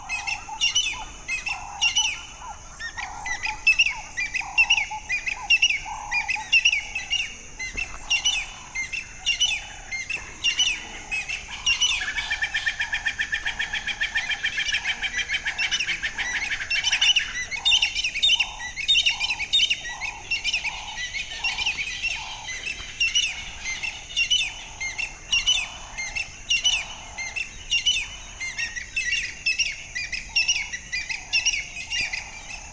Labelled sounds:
Shelley's Francolin (Scleroptila shelleyi)
- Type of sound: call
- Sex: female, male
- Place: Manyoni, Singida, Tanzania
- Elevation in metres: 1400
- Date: 2014-06-12 18:17
- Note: Duetting pair (male in the foreground, femal further away). Very annoying Red-necked francolin calling at mid-length and Ring-necked dove at the beginning